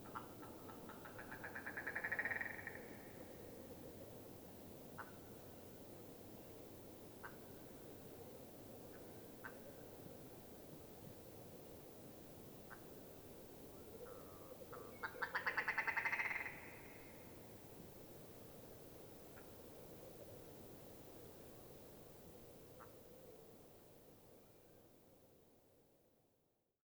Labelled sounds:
Willow Ptarmigan (Lagopus lagopus)
- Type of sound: song